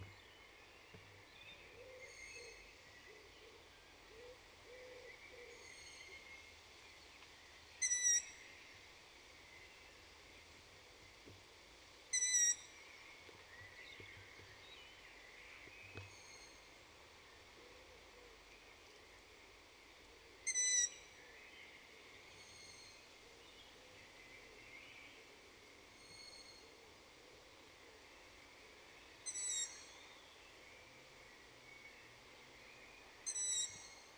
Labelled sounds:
Long-eared Owl (Asio otus)
- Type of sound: begging call, hatchling or nestling
- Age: nestling
- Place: Bondues, Nord, Hauts-de-France, France
- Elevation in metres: 20
- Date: 2020-06-15 22:00